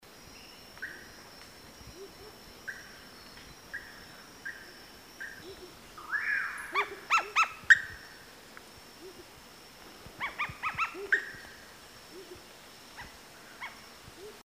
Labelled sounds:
Short-tailed Nighthawk (Lurocalis semitorquatus)
- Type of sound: song
- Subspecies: semitorquatus
- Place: Almeirim/Pará, Brazil
- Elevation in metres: 80
- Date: 2009-10-23 06:00